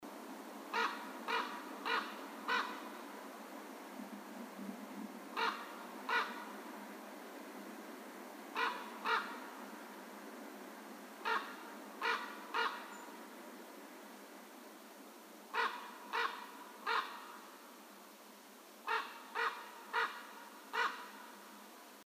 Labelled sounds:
Northern Raven (Corvus corax)
- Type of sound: call
- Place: Meadow Nannhofen, Oberbayern, Bayern, Germany
- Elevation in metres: 550
- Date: 2017-08-12 19:30
- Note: Editing: High-pass filter, cutoff frequency 0.2kHz. Equipment: iPhone 6s